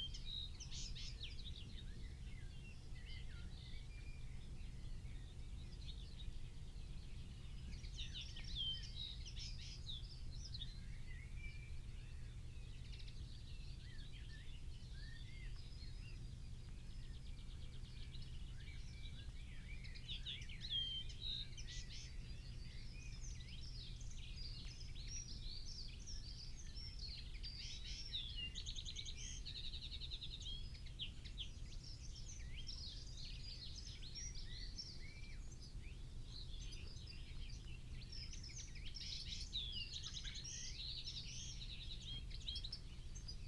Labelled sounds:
Common Blackbird (Turdus merula)